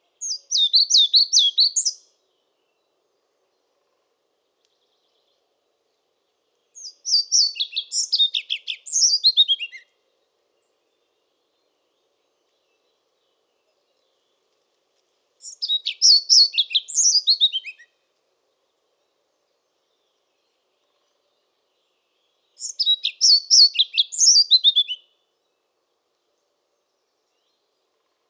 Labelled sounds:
European Pied Flycatcher (Ficedula hypoleuca)
- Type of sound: song